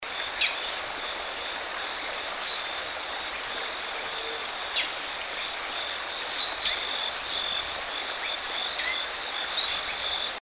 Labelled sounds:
Black-headed Saltator (Saltator atriceps)
- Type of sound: call
- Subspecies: raptor
- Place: Tikal National Park, Peten, Guatemala
- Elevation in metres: 240
- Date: 2013-03-10 10:00